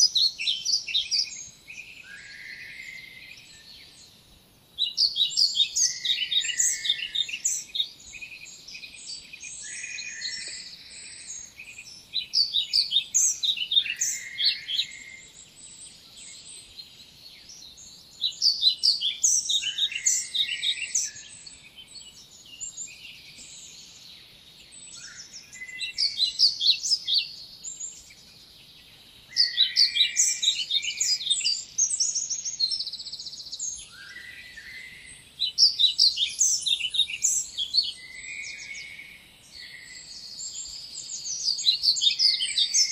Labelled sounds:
European Pied Flycatcher (Ficedula hypoleuca)
- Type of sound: song